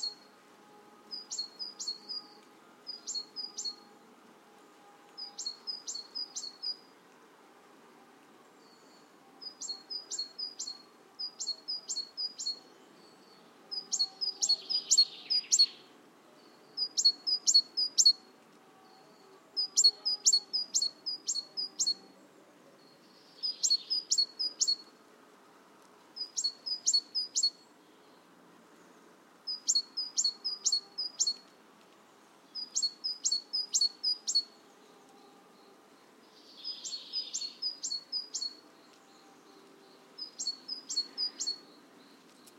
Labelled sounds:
Great Tit (Parus major)
- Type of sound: song